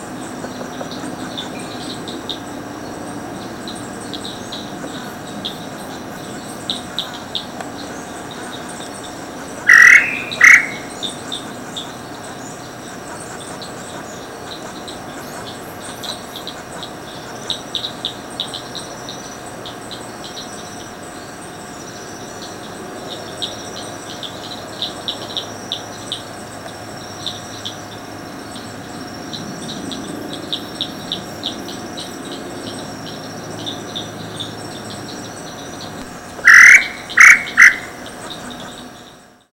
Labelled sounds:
Tataupa Tinamou (Crypturellus tataupa)
- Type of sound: song